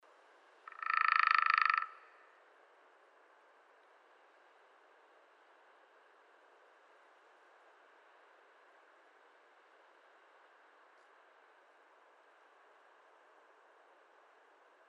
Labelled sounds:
Hairy Woodpecker (Leuconotopicus villosus)
- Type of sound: drumming
- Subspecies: leucothorectis
- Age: adult
- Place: Wheeler Peak CG, Great Basin NP, Nevada, United States
- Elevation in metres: 3000
- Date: 2018-06-07 17:41
- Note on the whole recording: drumming from 12m up on an 18m dead aspen; interval shortened at 2:15